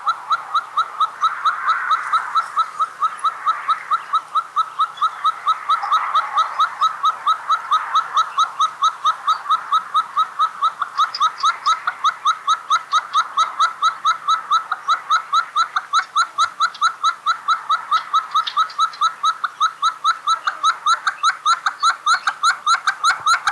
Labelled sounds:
Western Red-billed Hornbill (Tockus kempi)
- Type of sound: song